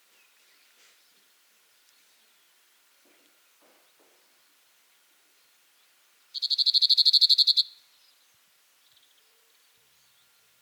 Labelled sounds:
Cirl Bunting (Emberiza cirlus)
- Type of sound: song